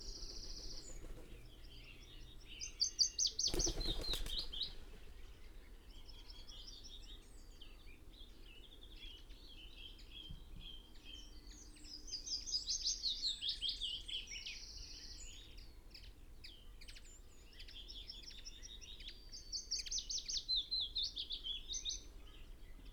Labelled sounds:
Willow Warbler (Phylloscopus trochilus)
- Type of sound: song
- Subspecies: trochilus
- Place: Ryedale District, (near West Lutton), North Yorkshire, England, United Kingdom
- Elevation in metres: 100
- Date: 2020-04-12 07:09